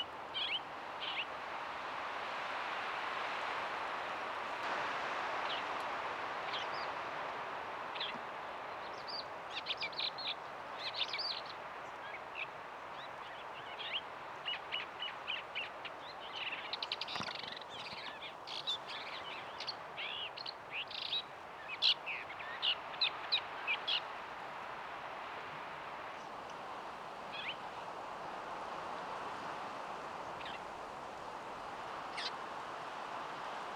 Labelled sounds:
Woodchat Shrike (Lanius senator)
- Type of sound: song